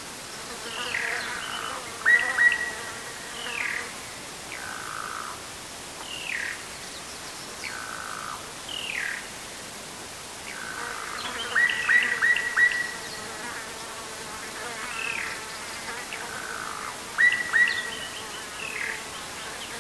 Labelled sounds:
Bokmakierie (Telophorus zeylonus)
- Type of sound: song